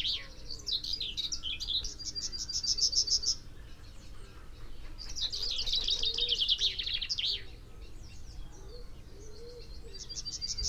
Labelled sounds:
Common Whitethroat (Curruca communis)
- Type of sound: song